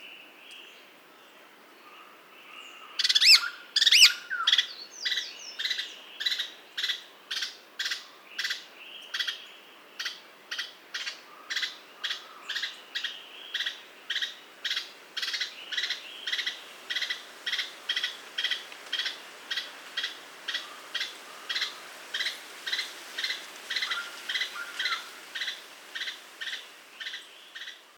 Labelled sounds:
White-collared Foliage-gleaner (Anabazenops fuscus)